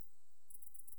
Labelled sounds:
Great Green Bush-cricket (Tettigonia viridissima)
- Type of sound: calling song
- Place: Amsterdam, Van Eeghenlaan, Netherlands
- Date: 2017-08-27 00:50